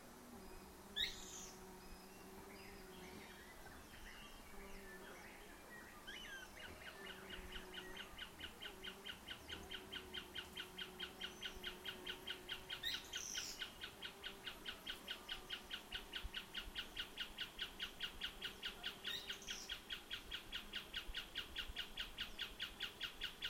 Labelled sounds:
Magdalena Tapaculo (Scytalopus rodriguezi)